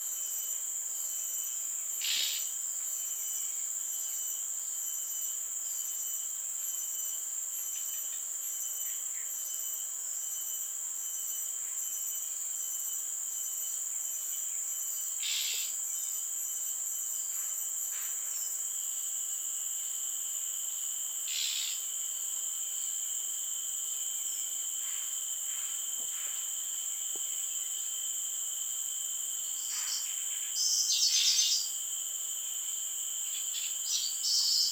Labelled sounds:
Oriental Reed Warbler (Acrocephalus orientalis)
- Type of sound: call, subsong
- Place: Singapore Kranji Marshes, Singapore
- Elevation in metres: 0
- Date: 2023-04-29 10:30